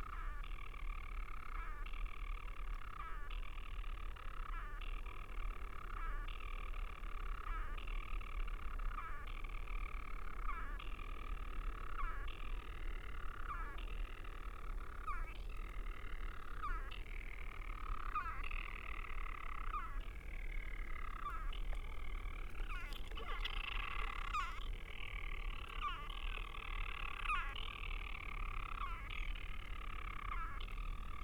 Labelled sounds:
European Storm Petrel (Hydrobates pelagicus)
- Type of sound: song